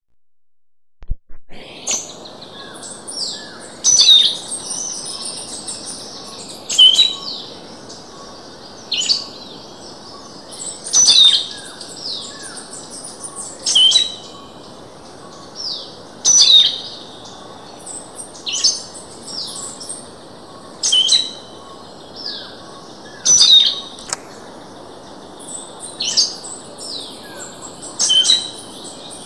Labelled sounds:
Large-footed Finch (Pezopetes capitalis)
- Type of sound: song
- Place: Sendero Los Quetzales, Chiriqui Province, Panama
- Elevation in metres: 2200
- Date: 2011-03-02 07:30